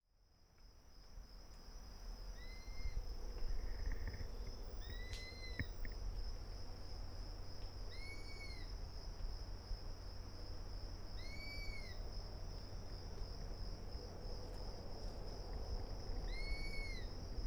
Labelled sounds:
Dusky-capped Flycatcher (Myiarchus tuberculifer)
- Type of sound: song
- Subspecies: tuberculifer
- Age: adult
- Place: Tundayme (Valle del Quimi), El Pangui, Zamora Chinchipe, Ecuador
- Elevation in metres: 1000
- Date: 2019-09-10 06:30